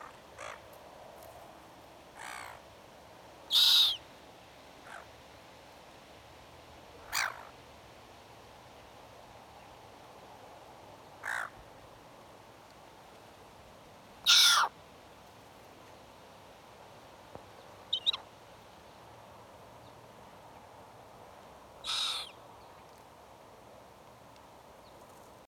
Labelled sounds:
Silver Gull (Chroicocephalus novaehollandiae)
- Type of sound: call